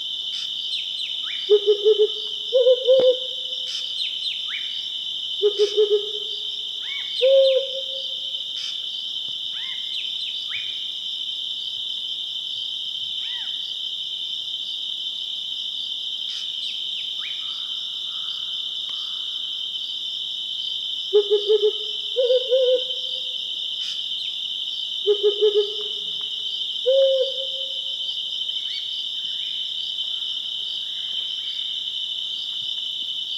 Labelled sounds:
Mottled Wood Owl (Strix ocellata)
- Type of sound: song